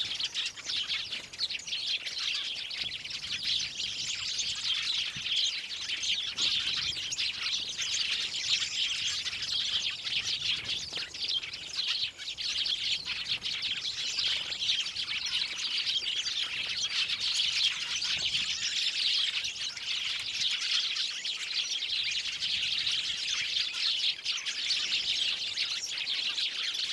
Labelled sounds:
Eurasian Tree Sparrow (Passer montanus)
- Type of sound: call